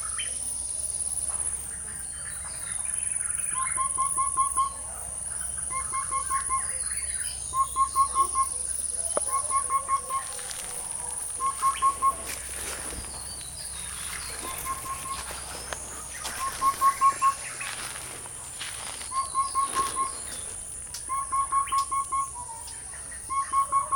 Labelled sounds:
White-spotted Flufftail (Sarothrura pulchra)